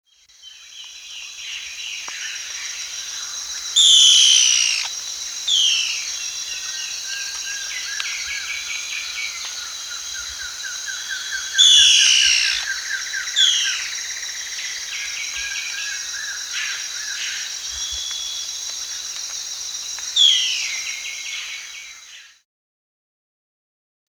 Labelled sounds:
Black-spotted Bare-eye (Phlegopsis nigromaculata)
- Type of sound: call
- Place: Peru Madre Selva, Loreto, Peru
- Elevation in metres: 100